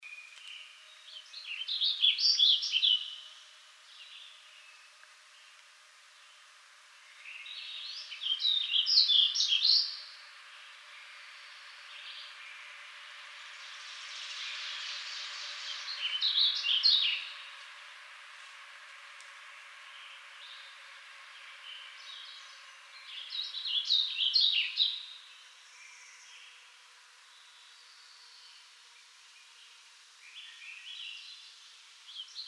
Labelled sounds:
Warbling Vireo (Vireo gilvus)
- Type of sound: song
- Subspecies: swainsoni
- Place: Luyben Mainline Access Road, Liard Highway, British Columbia, Canada
- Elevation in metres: 500
- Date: 2014-06-15 18:25
- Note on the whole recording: Individual No 3 recorded today at this location, 2nd recording of it